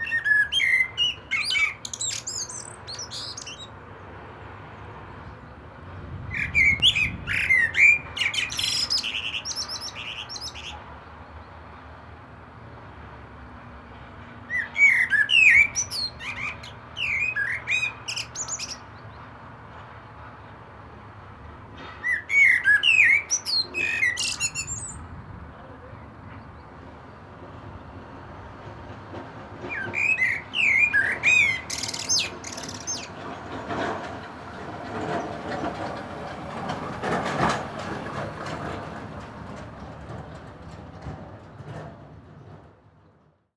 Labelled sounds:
Common Blackbird (Turdus merula)
- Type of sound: song